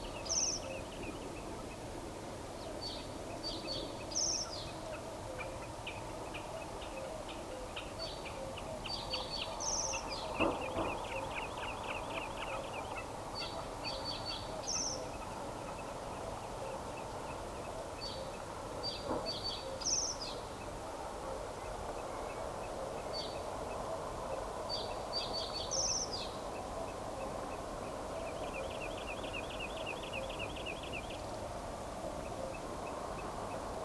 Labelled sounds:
Common Reed Bunting (Emberiza schoeniclus)
- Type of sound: song